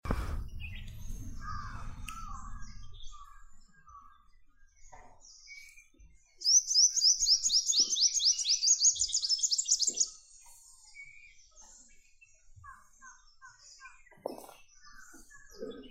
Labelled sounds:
Purple Sunbird (Cinnyris asiaticus)
- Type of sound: call
- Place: Dehradun, Dehradun, Uttarakhand, India
- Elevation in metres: 600
- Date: 2013-03-10 07:00